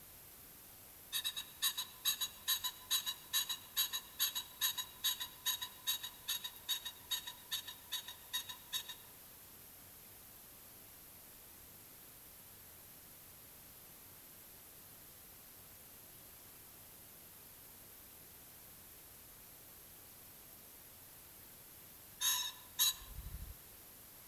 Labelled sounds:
Common Pheasant (Phasianus colchicus)
- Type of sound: call
- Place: Arrondissement de Guingamp (near Plouha), Côtes-d'Armor, Brittany, France
- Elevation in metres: 90
- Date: 2022-06-27 04:30